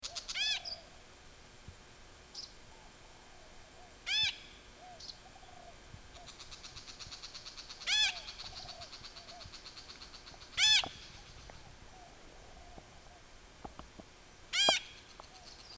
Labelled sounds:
Red-breasted Parakeet (Psittacula alexandri)
- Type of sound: flight call
- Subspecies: fasciata
- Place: Andong Bor Community Forest, Oddar Meanchey Province, Cambodia
- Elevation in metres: 60
- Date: 2010-11-08 10:00